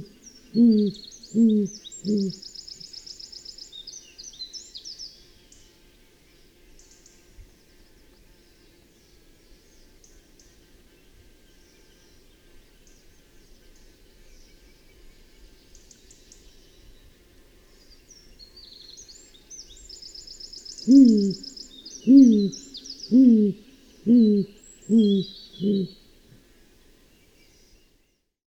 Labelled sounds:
Great Grey Owl (Strix nebulosa)
- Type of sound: song